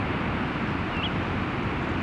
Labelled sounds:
Common Ringed Plover (Charadrius hiaticula)
- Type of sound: nocturnal flight call
- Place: Île-de-Sein, Finistère, Bretagne, France
- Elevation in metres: 0
- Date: 2019-10-09 01:00